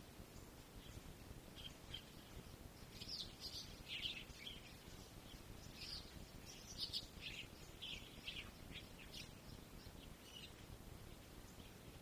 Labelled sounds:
White-winged Cliff Chat (Monticola semirufus)
- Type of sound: song